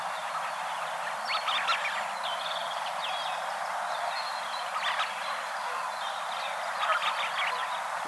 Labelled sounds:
Tufted Duck (Aythya fuligula)
- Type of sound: call
- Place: Harelbeke, West Flanders, Flanders, Belgium
- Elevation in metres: 10
- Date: 2015-04-05 07:30